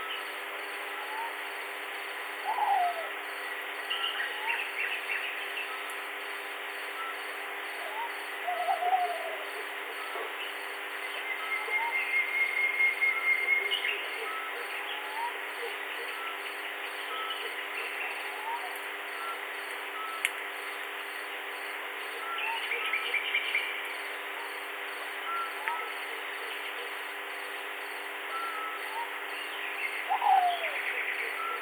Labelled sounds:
Tawny Owl (Strix aluco)
- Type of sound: song